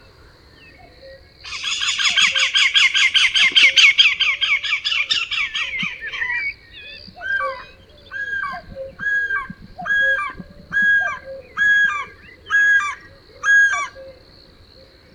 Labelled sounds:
Great Spotted Cuckoo (Clamator glandarius)
- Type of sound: call
- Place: Località Poderone, Magliano in Toscana, Grosseto, Italy
- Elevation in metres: 120
- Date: 2010-05-15 20:00
- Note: Calls from an unpaired bird (male?)